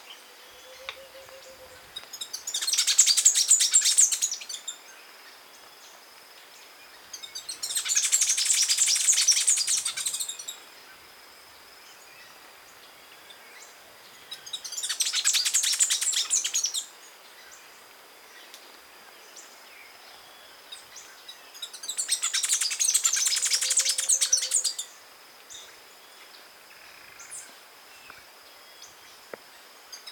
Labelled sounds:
Black-eared Hemispingus (Sphenopsis melanotis)
- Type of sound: song
- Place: Apolo, Franz Tamayo, Departamento de La Paz, Bolivia
- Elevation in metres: 1600
- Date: 2021-12-08 18:22